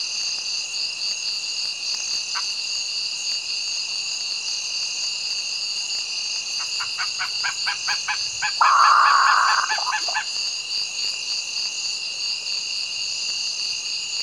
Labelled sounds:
Northern Potoo (Nyctibius jamaicensis)
- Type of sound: song